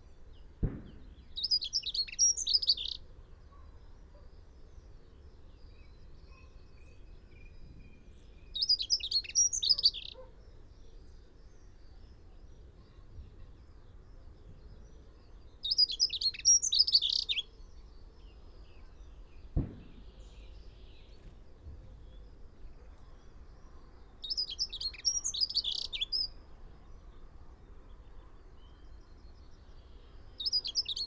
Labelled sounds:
Dunnock (Prunella modularis)
- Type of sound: song